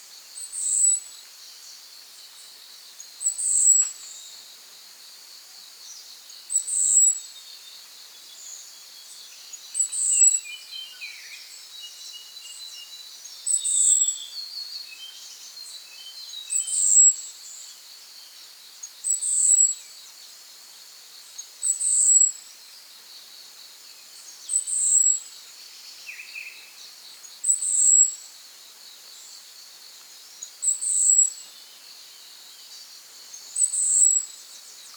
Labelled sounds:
Long-tailed Bush Warbler (Locustella caudata)
- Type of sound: song